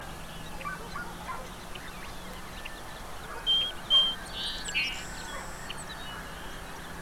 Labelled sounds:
Song Sparrow (Melospiza melodia)
- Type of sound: song
- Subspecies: mexicana
- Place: Almoloya marshes, México, Mexico
- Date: 2003-04-19 08:30
- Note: ID certainty 100%. (Archiv. tape 169 side B track 26 seq. A)